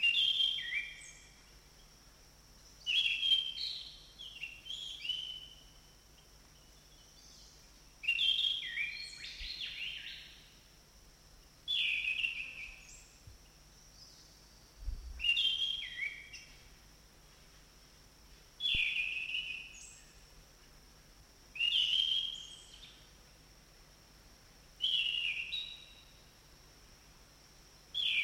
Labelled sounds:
Orange-sided Thrush (Geokichla peronii)
- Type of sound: song